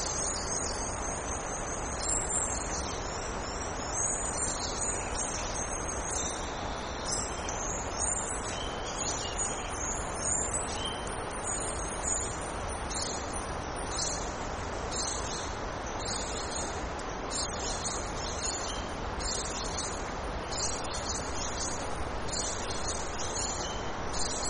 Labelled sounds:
Ochre-breasted Tanager (Chlorothraupis stolzmanni)